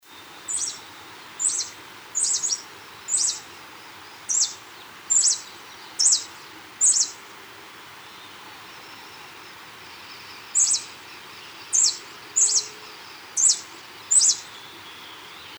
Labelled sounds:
Broad-tipped Hermit (Anopetia gounellei)
- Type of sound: song
- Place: Palmeiras, Chapada Diamantina, Bahia., Brazil
- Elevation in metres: 750
- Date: 1999-05-05 07:30